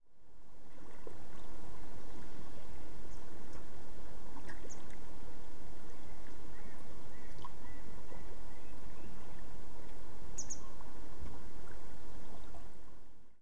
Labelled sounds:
Grey Wagtail (Motacilla cinerea)
- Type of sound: call, flight call
- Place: Robertsfors Ö, Robertsfors Municipality, Västerbottens län, Sweden
- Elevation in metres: 0
- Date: 2022-10-01 06:30
- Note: Passage migrant going past microphone